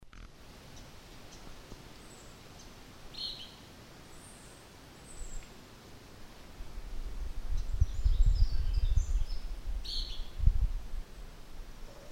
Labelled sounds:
Mountain Elaenia (Elaenia frantzii)
- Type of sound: song, song variation
- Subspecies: ultima
- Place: Parque Nacional La Tigra (Jutiapa Centro de Visitantes), Francisco Morazan, Honduras
- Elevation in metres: 1900
- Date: 2015-04-12 06:19